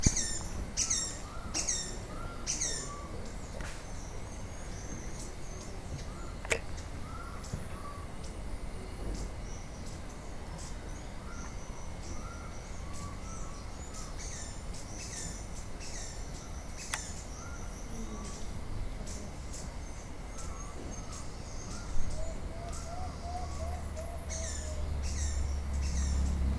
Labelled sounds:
Slaty-capped Flycatcher (Leptopogon superciliaris)
- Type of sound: dawn song, song
- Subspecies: superciliaris
- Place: Wildsumaco, 5km NW Guagua Sumaco, Napo, Ecuador
- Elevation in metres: 1400
- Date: 2015-03-09 06:30
- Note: Recorded on the FACE trail